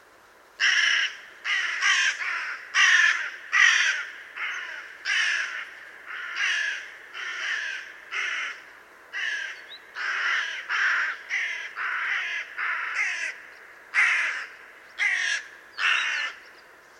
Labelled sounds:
Hooded Crow (Corvus cornix)
- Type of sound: call, song
- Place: Straumsbukta SNI, Norway
- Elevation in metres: 10
- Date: 2013-09-25 05:00
- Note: Birch / Willow shrubbery Zoom H6 Telinga stereo PIP